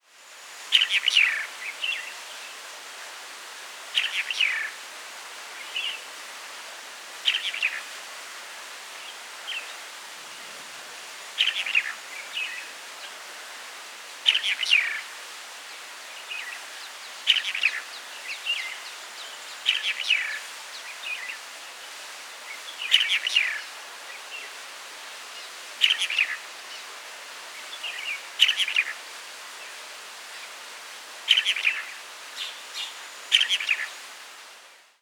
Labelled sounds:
Mauritius Bulbul (Hypsipetes olivaceus)
- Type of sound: call
- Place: Alexandra Falls, Black River Gorges National Park, Savanne District, Mauritius
- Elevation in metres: 650
- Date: 2017-10-03 10:00